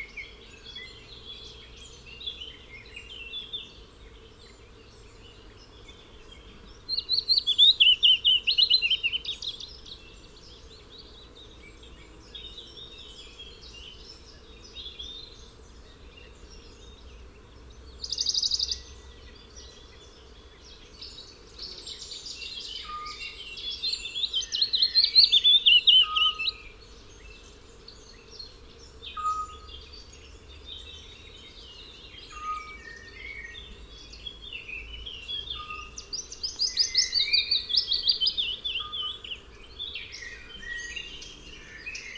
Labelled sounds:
Willow Warbler (Phylloscopus trochilus)
- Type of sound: song